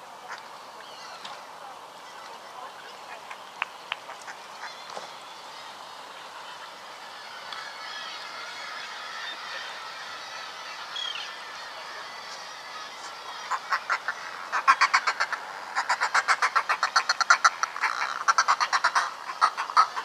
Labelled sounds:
Northern Fulmar (Fulmarus glacialis)
- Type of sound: call